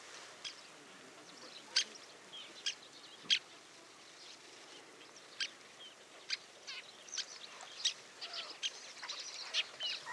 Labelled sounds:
Eurasian Tree Sparrow (Passer montanus)
- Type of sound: flight call
- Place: Durgun, Khovd, Mongolia
- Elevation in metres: 1200
- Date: 2022-09-03 09:00